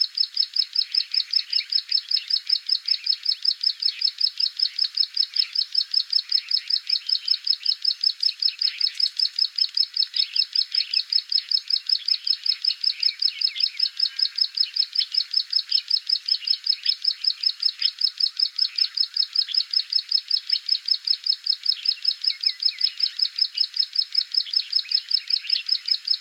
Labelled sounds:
Plain Prinia (Prinia inornata)
- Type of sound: song
- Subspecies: extensicauda
- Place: Mai Po Nature Reserve, New Territories, Hong Kong, China
- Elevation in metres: 0
- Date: 2017-02-23 07:00